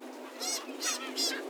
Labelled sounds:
Pink-footed Shearwater (Ardenna creatopus)
- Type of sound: call, flight call
- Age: adult
- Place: 8 km off of Valparaiso, V Region, Chile
- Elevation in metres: -130
- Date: 2021-12-11 10:00